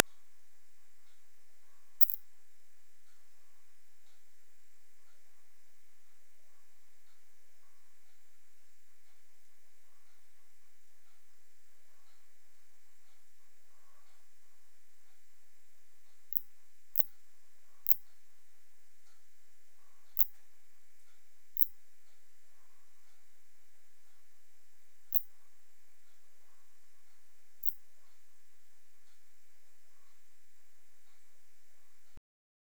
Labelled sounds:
Mediterranean Katydid (Phaneroptera nana)
- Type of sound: ? calling song
- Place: Baden-Württemberg, Heidelberg, 28 vii 2018, coll. Martina Heller, location:, Germany
- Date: 2018-08-01 03:53